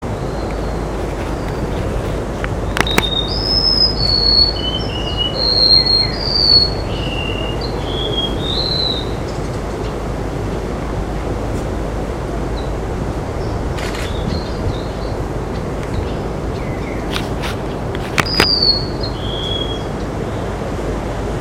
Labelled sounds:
Golden-bellied Gerygone (Gerygone sulphurea)
- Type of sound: song
- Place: Tambon Pak Nam Pran, Amphoe Pran Buri, Chang Wat Prachuap Khiri Khan, Thailand
- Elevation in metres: 0
- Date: 2016-01-22 09:00